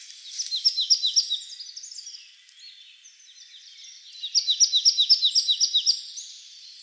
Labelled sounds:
Marsh Tit (Poecile palustris)
- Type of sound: song
- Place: Oud-Heverlee, Vlaams-Brabant, Vlaanderen, Belgium
- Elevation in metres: 20
- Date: 2020-03-21 10:00